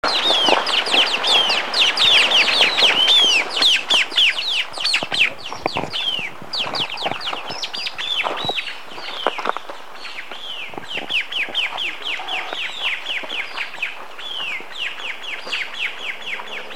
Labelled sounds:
White-capped Tanager (Sericossypha albocristata)
- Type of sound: call
- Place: Mocoa-Pasto road, Putumayo, Colombia
- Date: 1997-10-13 00:00